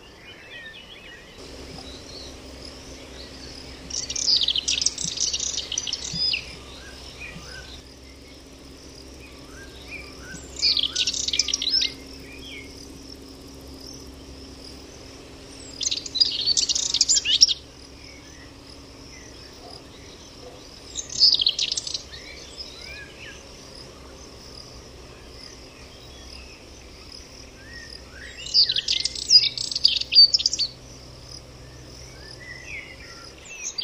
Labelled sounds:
Moltoni's Warbler (Curruca subalpina)
- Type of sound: song